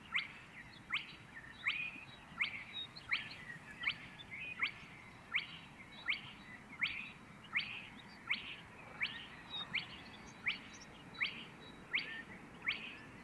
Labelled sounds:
Spotted Crake (Porzana porzana)
- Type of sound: song